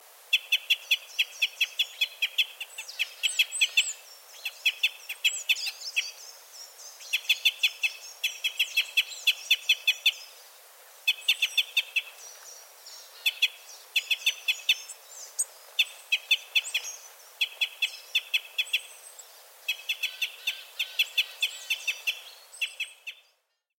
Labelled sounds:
Red Crossbill (Loxia curvirostra)
- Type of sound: call, flight call
- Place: Grünenbergpass, Bern, Switzerland
- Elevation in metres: 1600
- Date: 2016-12-07 15:00
- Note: flight calls at the end